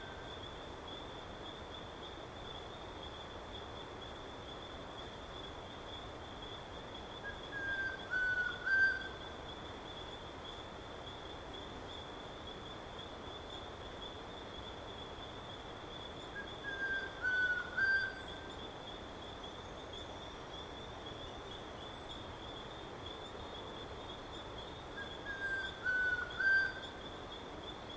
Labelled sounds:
Chestnut-crowned Antpitta (Grallaria ruficapilla)
- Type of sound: song